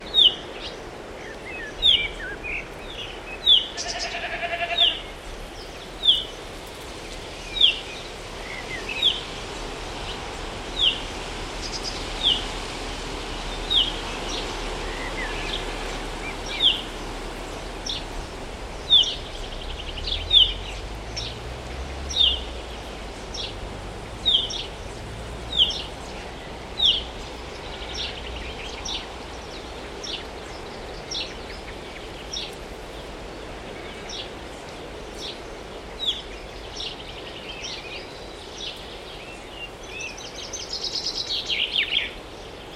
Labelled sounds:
Common Chaffinch (Fringilla coelebs)
- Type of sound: call
- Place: Amari, Crete, Greece
- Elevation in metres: 170
- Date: 2016-04-26 13:00
- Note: Common sound all over Crete. Sounds to me like Bullfinch, but that doesn't seem likely. Unusual Chaffinch sound (from a Scandinavian perspective)?